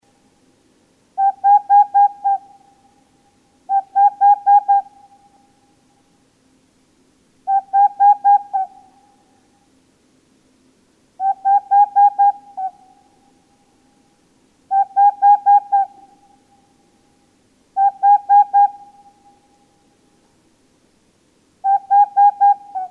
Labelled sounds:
Boreal Owl (Aegolius funereus)
- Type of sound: song
- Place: Blåbjerg Plantage, Denmark
- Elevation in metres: 50
- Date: 2012-04-05